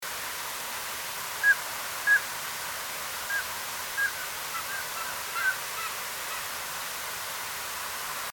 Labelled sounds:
Common Scoter (Melanitta nigra)
- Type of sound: nocturnal flight call
- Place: Solberga, Sweden
- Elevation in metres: 40
- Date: 2021-04-11 02:20